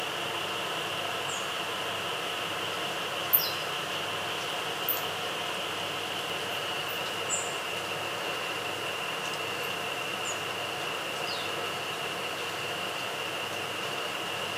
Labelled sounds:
Ortolan Bunting (Emberiza hortulana)
- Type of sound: nocturnal flight call
- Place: Montpellier, Hérault, Occitanie, France
- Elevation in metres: 40
- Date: 2023-09-20 06:30